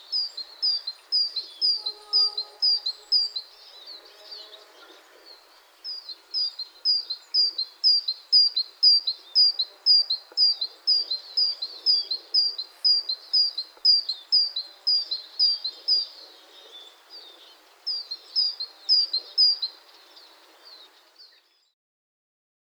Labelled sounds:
Great Tit (Parus major)